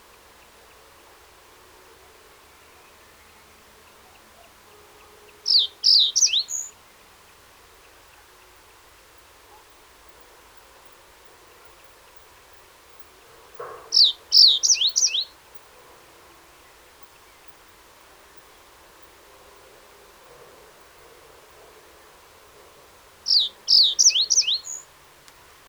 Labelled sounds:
Common Reed Bunting (Emberiza schoeniclus)
- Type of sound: song